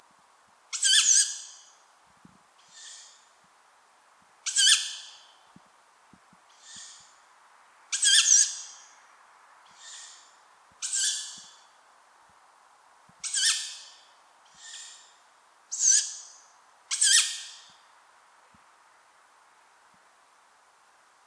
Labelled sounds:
Tawny Owl (Strix aluco)
- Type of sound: begging call
- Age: juvenile
- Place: Kreisfreie Stadt Köln (near Köln), Köln, Nordrhein-Westfalen, Germany
- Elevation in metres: 80
- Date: 2022-06-20 00:00